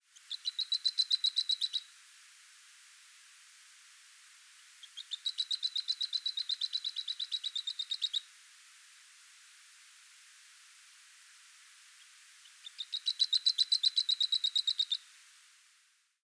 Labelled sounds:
Scale-throated Earthcreeper (Upucerthia dumetaria)
- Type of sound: song
- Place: Minas de Paramillos, Villavicencio, Mendoza, Argentina
- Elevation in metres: 2800
- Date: 2018-10-15 07:00